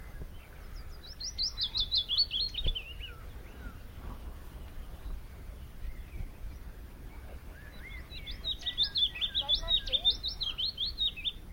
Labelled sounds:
Willow Warbler (Phylloscopus trochilus)
- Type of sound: song
- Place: Bamberg, Oberfranken, Bayern, Germany
- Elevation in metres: 280
- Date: 2015-05-06 15:00